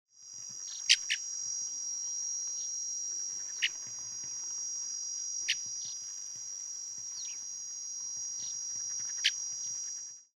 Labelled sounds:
Rock Martin (Ptyonoprogne fuligula)
- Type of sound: call
- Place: Namibgrens guest farm, Namibia
- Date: 2016-11-06 9:00
- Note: call in flight